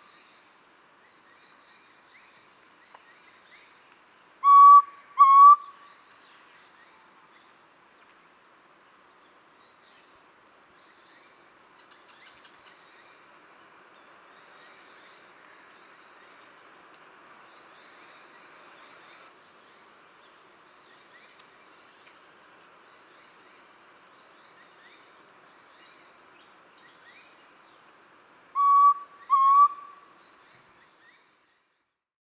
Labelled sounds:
White-throated Antpitta (Grallaria albigula)
- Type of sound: song